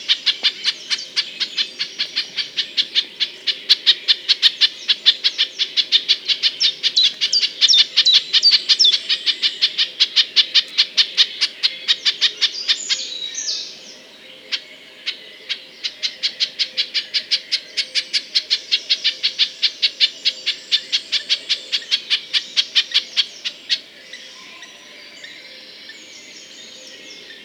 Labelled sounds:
Garden Warbler (Sylvia borin)
- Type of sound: alarm call
- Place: Les Bréviaires, Yvelines, Île-de-France, France
- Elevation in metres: 170
- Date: 2018-05-13 06:30